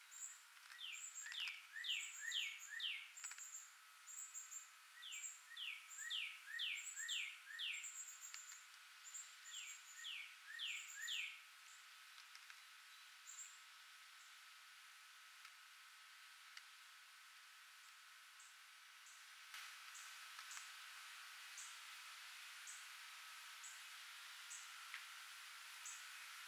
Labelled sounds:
Northern Cardinal (Cardinalis cardinalis)
- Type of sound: call, song
- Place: Stratton Lane, United States
- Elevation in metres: 280
- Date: 2015-07-20 14:00